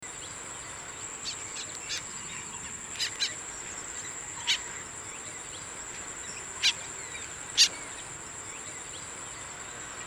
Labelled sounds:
Pin-tailed Snipe (Gallinago stenura)
- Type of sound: call
- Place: Debarawewa, Sri Lanka
- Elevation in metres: 20
- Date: 2014-04-01 17:40